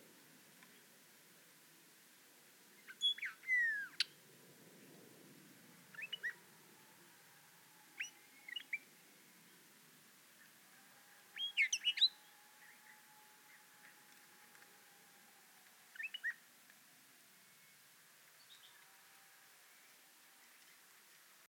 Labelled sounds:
Arabian Golden-winged Grosbeak (Rhynchostruthus percivali)
- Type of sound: song